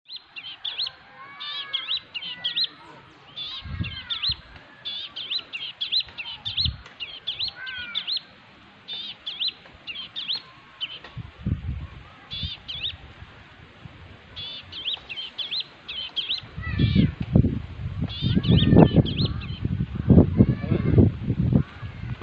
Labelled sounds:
Bronzy Sunbird (Nectarinia kilimensis)
- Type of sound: song
- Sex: male
- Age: adult
- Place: Oldonyosambu, Arusha, Tanzania
- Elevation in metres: 1800
- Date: 2022-08-30 17:11
- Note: in a bush near the road